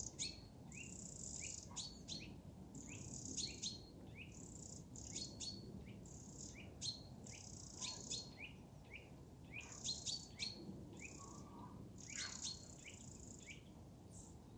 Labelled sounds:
Eurasian Wren (Troglodytes troglodytes)
- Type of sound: alarm call